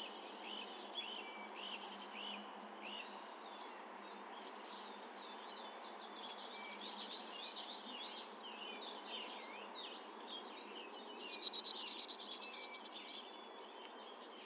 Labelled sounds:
Prairie Warbler (Setophaga discolor)
- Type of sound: song